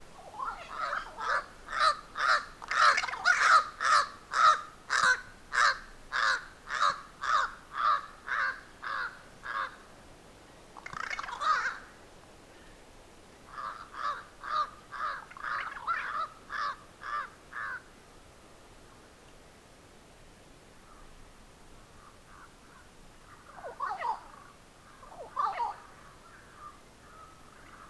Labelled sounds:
Jamaican Crow (Corvus jamaicensis)
- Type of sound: call
- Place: Burnt Hil, Trelawny, Jamaica
- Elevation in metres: 500
- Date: 2014-02-09 15:00
- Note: Two crows perched in tree behind first row of trees beside road without any vehicle traffic. Eventually were seen as they flew off. Natural spacing of calls. Both "caw" calls and "turkey gobbles". Same birds as in XC263766